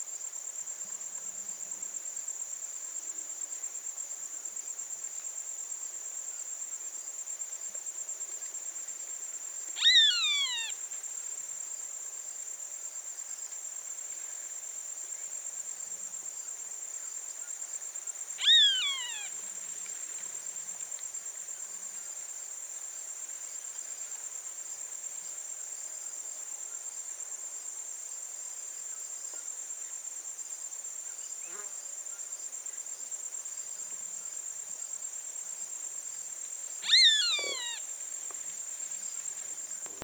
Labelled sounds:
Roadside Hawk (Rupornis magnirostris)
- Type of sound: song